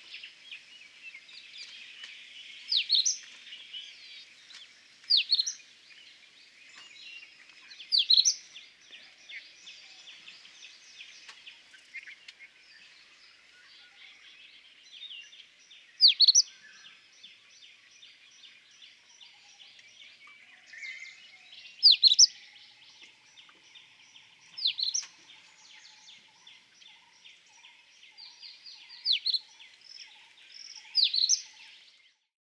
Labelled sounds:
Indian Robin (Copsychus fulicatus)
- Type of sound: song